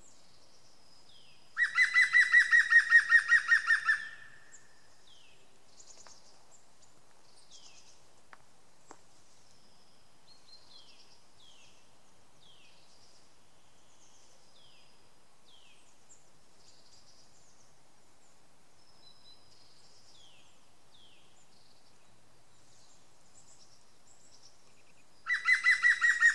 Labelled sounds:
European Green Woodpecker (Picus viridis)
- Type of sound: song